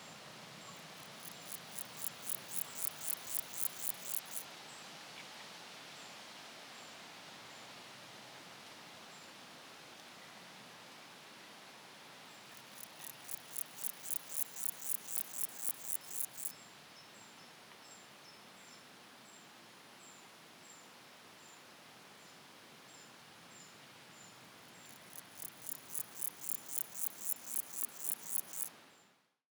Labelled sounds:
Meadow Grasshopper (Pseudochorthippus parallelus)
- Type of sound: calling song